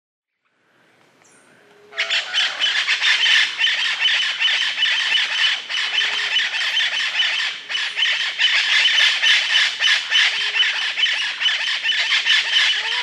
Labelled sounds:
Scaly-headed Parrot (Pionus maximiliani)
- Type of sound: call, song
- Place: Parque Natural Augusto Rushi, São José dos Campos, SP, Brazil
- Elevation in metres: 750
- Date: 2016-08-09 10:00